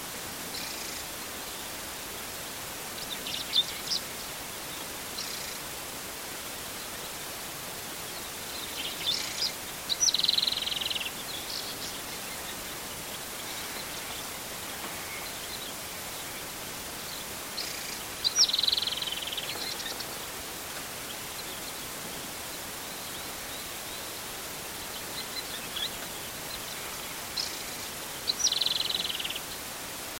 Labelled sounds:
Dusky Sunbird (Cinnyris fuscus)
- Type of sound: call
- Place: Aberdeen Plain, Western District, Eastern Cape, South Africa
- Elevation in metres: 700
- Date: 2017-08-12 10:00